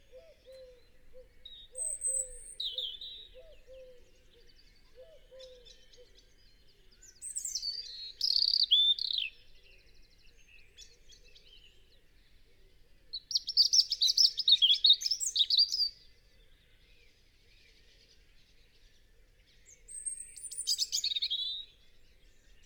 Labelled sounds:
European Robin (Erithacus rubecula)
- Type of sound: song
- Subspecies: melophilus
- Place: Ryedale District (near Helperthorpe), North Yorkshire, England, United Kingdom
- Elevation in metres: 80
- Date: 2019-03-01 06:13